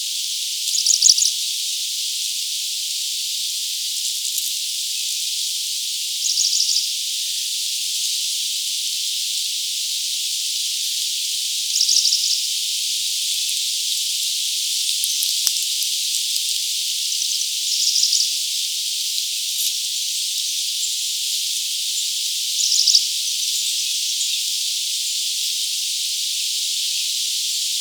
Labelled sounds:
African Pipit (Anthus cinnamomeus)
- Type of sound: song
- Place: Makangale Pond and marshes area, Micheweni, Pemba North Region, Tanzania
- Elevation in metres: 7
- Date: 2021-01-13 09:52